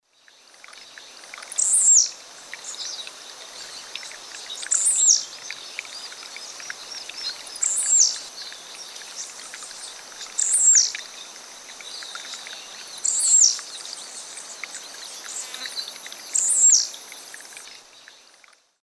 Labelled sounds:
Blue-black Grassquit (Volatinia jacarina)
- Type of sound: song
- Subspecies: peruviensis
- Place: Pichincha: Mindo area, Ecuador
- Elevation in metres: 1400